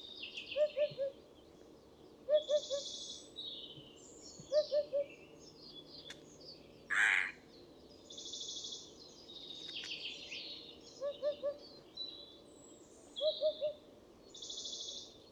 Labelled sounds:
Eurasian Hoopoe (Upupa epops)